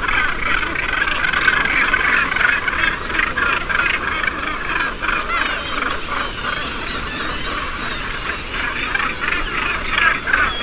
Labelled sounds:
Northern Gannet (Morus bassanus)